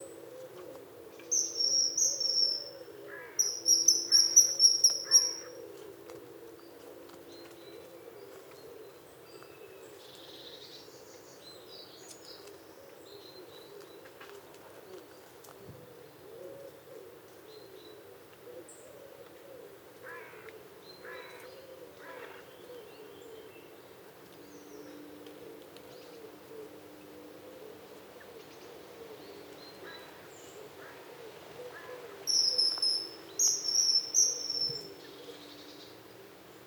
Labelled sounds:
Common Kingfisher (Alcedo atthis)
- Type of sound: call
- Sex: female, male
- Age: adult
- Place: Wheldrake Ings NR, York, England, United Kingdom
- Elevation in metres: 10
- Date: 2022-08-07 07:40
- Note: calls pair near nest; HPF 400Hz for traffic